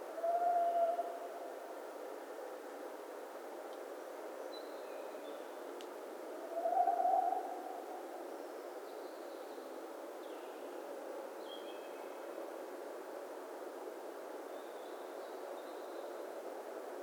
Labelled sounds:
Tawny Owl (Strix aluco)
- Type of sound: song